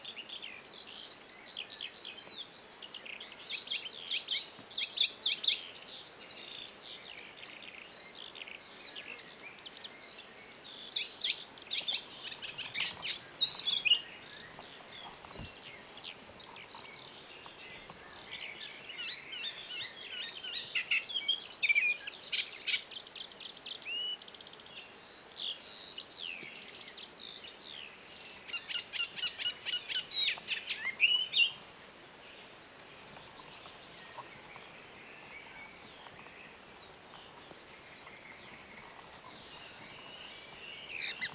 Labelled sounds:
Icterine Warbler (Hippolais icterina)
- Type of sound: song